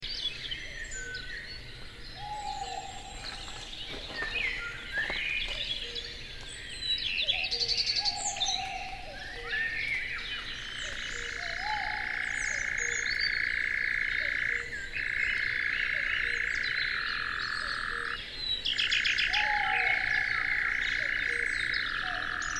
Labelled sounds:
European Nightjar (Caprimulgus europaeus)
- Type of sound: song
- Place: Arrondissement de Vichy (near Le Breuil), Allier, Auvergne-Rhône-Alpes, France
- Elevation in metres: 400
- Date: 2023-05-08 05:00